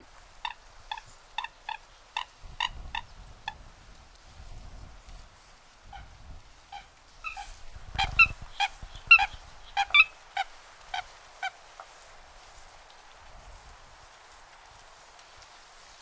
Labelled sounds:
Common Gallinule (Gallinula galeata)
- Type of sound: call
- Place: Salton Sea, CA, United States
- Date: 2007-02-14 16:00
- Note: ID certainty 70%. (Archiv. tape 500 side A track 100 seq. A)